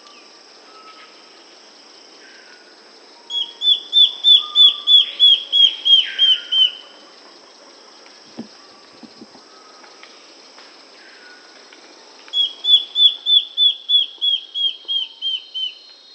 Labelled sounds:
Black-faced Antbird (Myrmoborus myotherinus)
- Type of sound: song